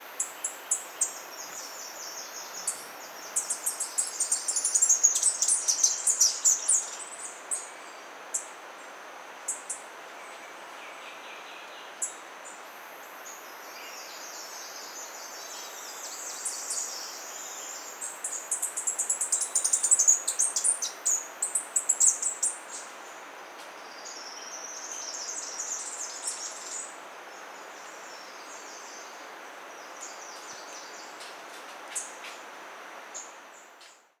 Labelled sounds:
Three-striped Warbler (Basileuterus tristriatus)
- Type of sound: call
- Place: Tandayapa Bird Lodge, Tandayapa Valley, Pichincha, Ecuador
- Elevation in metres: 1700
- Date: 2015-02-21 11:00
- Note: Sennheiser ME66 + K6 + FEL 3.5 MX + Sony PCM-M10; high-pass filter (2000Hz, 6dB) and fade in/fade out with Audacity